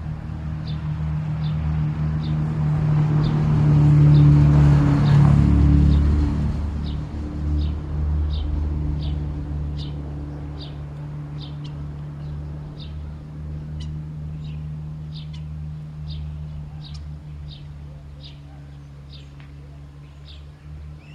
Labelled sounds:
Common Starling (Sturnus vulgaris)
- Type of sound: song